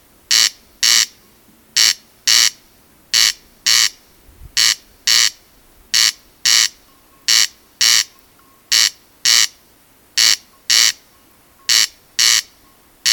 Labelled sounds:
Corn Crake (Crex crex)
- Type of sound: song